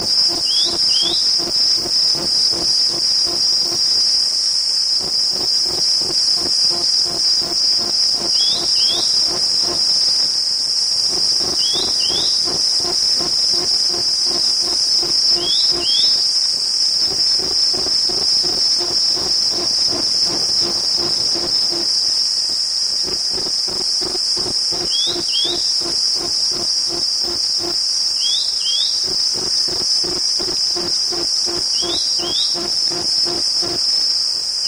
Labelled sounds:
Buff-breasted Babbler (Pellorneum tickelli)
- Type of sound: call
- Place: Vu Qang, Ha Tinh Province, Vietnam
- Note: Previously published on AVoCet as AV5686. Certainty: slightly less than 100%. ID determined by: not specifically indicated; recordist normally sees birds recorded and indicates if any question; similar in tone but not pattern to XC cuts. GPS: Threatened Birds of Asia. Recorded June 4-7, 1994